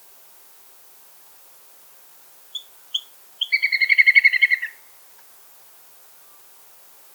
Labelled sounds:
Little Grebe (Tachybaptus ruficollis)
- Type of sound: flight call, nocturnal flight call
- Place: Arnhem, Arnhem, Gelderland, Netherlands
- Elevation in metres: 10
- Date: 2019-09-16 01:37